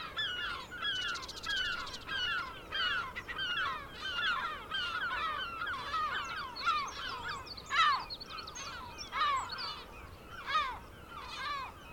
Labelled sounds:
European Herring Gull (Larus argentatus)